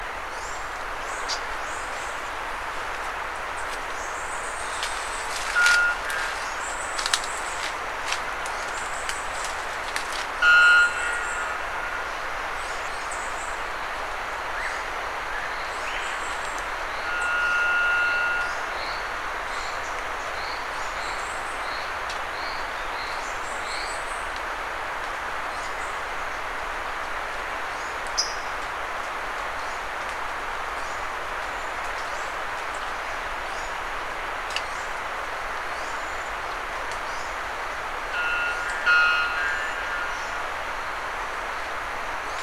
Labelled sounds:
White Bellbird (Procnias albus)
- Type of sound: song
- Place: Carajás, Salobo area, Pará, Brazil
- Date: 2005-01-15 17:00
- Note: ID certainty 100%. (Archiv. tape 355 side A track 8 seq. A)